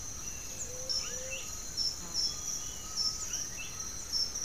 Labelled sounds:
Smooth-billed Ani (Crotophaga ani)
- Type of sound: song
- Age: adult
- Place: Fazenda São Miguel, Itajá, Goiás, Brazil
- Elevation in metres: 550
- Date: 2024-01-20 6:04
- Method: in the hand